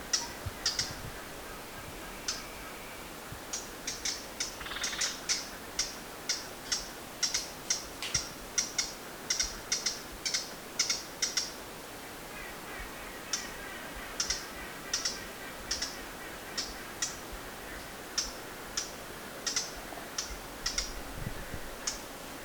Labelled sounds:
Olive Sunbird (Cyanomitra olivacea)
- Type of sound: call